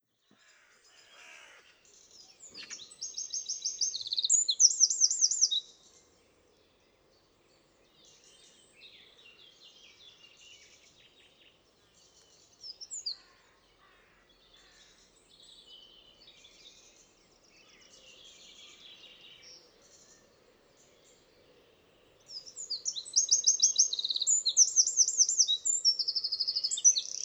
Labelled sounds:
Eurasian Wren (Troglodytes troglodytes)
- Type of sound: song
- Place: Arrondissement de Vannes (near Réminiac), Morbihan, Bretagne, rue de l'Étang, France
- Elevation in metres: 90
- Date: 2022-06-03 13:32